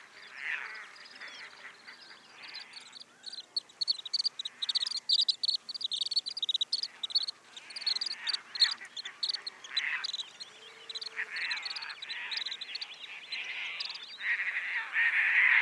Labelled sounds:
Temminck's Stint (Calidris temminckii)
- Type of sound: flight call
- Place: Durgun, Khovd, Mongolia
- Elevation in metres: 1200
- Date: 2022-09-03 09:00